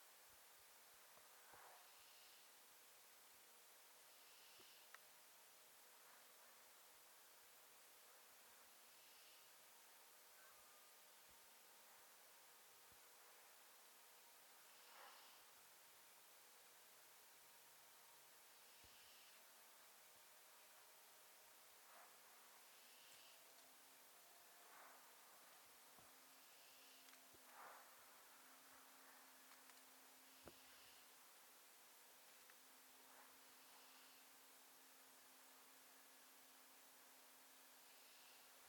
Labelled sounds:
Western Barn Owl (Tyto alba)
- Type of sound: begging call
- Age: juvenile
- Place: Saigneville, Somme, Hauts-de-France, France
- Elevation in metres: 10
- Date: 2020-11-05 00:23